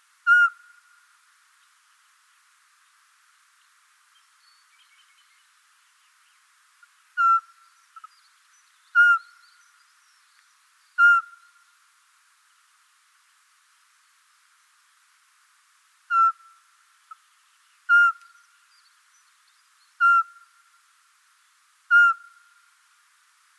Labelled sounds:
Eurasian Pygmy Owl (Glaucidium passerinum)
- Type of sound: song